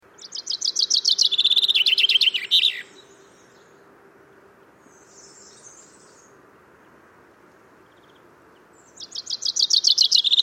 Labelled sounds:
Common Chaffinch (Fringilla coelebs)
- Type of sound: song
- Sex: male
- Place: Port del Bruc, Anoia, Catalonia, Spain
- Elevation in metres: 650
- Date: 2017-03-22 09:51